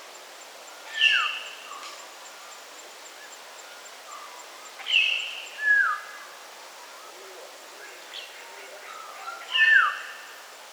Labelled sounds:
Hooded Pitohui (Pitohui dichrous)
- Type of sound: call